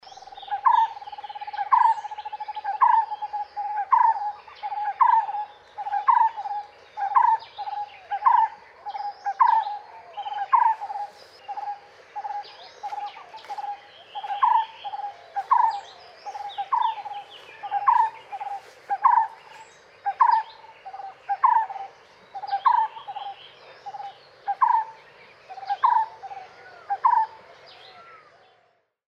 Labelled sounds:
Brown-headed Barbet (Psilopogon zeylanicus)
- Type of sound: song
- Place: Udawalawa area, Sri Lanka
- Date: 2016-03-28 10:00